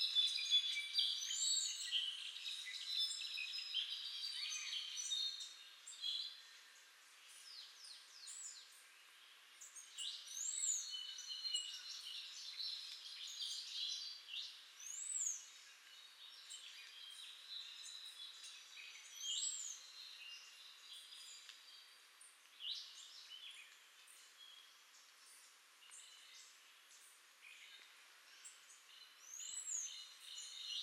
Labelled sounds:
Azure-rumped Tanager (Poecilostreptus cabanisi)
- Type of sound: call